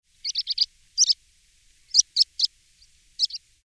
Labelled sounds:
Meadow Pipit (Anthus pratensis)
- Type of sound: flight call
- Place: Gmina Rząśnik (near Rząśnik), wyszkowski, mazowieckie, Poland
- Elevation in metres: 90
- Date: 2016-09-30 19:00
- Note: third type of call/"v" type - analogical to "v"type Rock Pipit XC345753